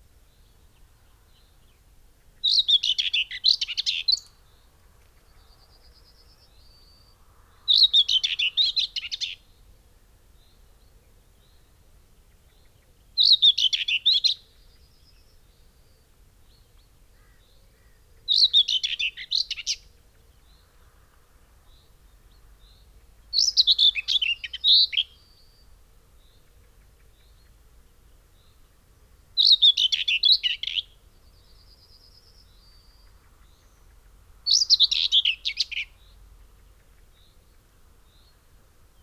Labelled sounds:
Common Whitethroat (Curruca communis)